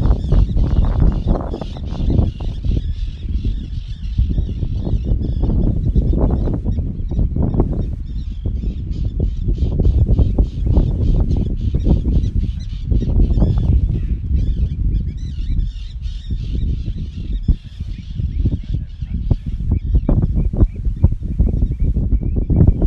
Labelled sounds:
Common Tern (Sterna hirundo)
- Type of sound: call